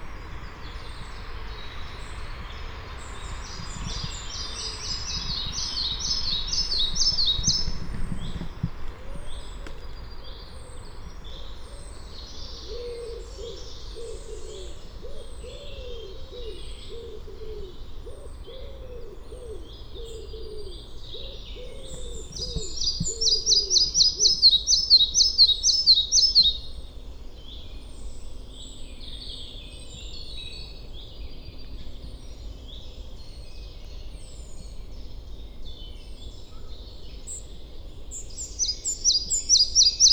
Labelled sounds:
Red-breasted Flycatcher (Ficedula parva)
- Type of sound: song
- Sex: male
- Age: adult
- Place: Viersen (near Brüggen), Düsseldorf, North Rhine-Westphalia, Germany
- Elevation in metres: 60
- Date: 2023-05-25 09:30